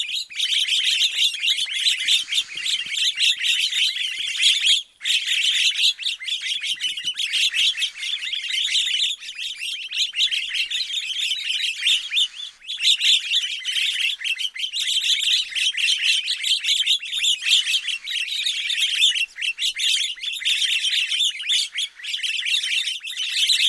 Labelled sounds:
Wattled Starling (Creatophora cinerea)